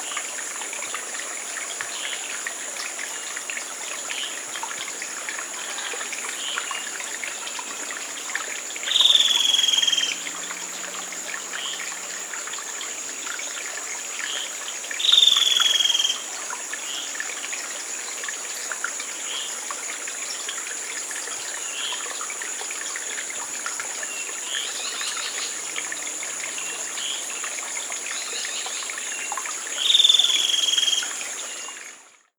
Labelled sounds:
Sapayoa (Sapayoa aenigma)